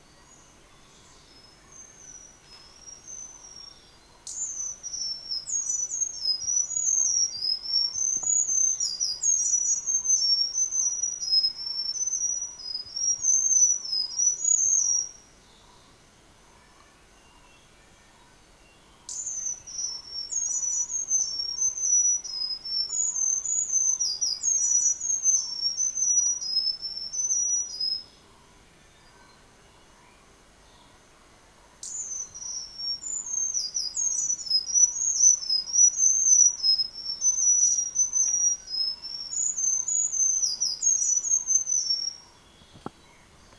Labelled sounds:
Rufous-browed Flycatcher (Anthipes solitaris)
- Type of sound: song